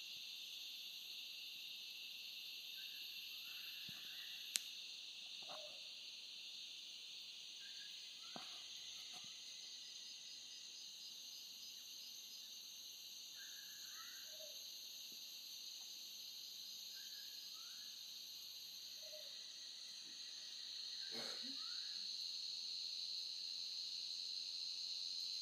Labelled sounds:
Black Bittern (Ixobrychus flavicollis)
- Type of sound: call